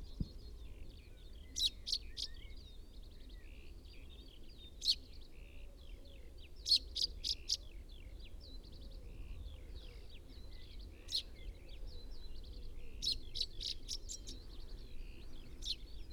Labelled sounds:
Common Chaffinch (Fringilla coelebs)
- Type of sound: call